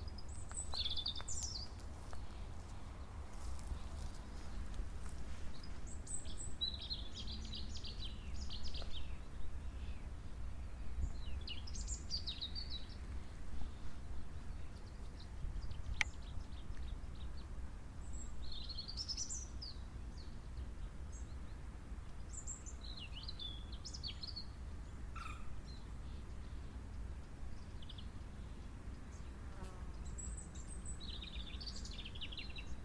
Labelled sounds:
European Robin (Erithacus rubecula)
- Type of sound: song